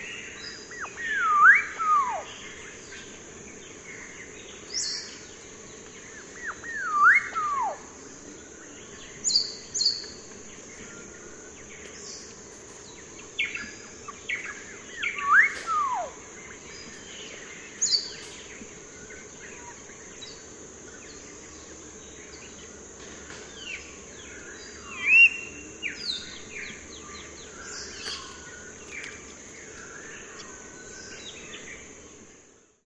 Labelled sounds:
Mao (Gymnomyza samoensis)
- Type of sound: song